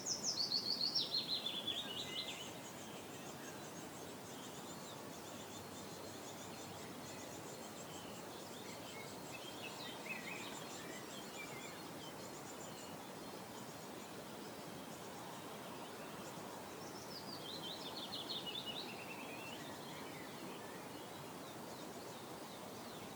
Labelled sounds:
Willow Warbler (Phylloscopus trochilus)
- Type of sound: song